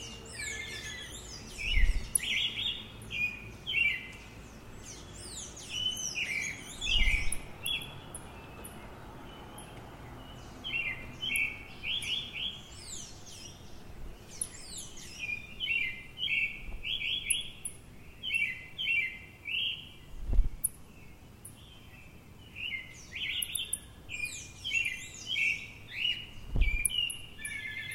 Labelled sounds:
Black-billed Thrush (Turdus ignobilis)
- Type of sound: dawn song